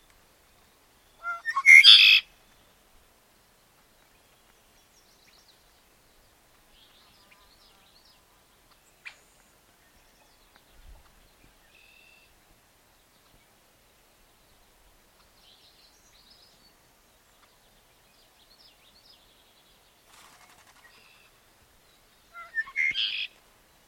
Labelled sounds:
Red-winged Blackbird (Agelaius phoeniceus)